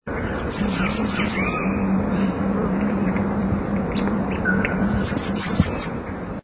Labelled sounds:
Creamy-bellied Gnatcatcher (Polioptila lactea)
- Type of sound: song
- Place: Mbaracayú, Canindeyu, Paraguay
- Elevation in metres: 200
- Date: 1996-08-22 9:30
- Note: The coordinates for this recording as they appear in the map are mistaken. See the correct location and same recording uploaded again: XC413907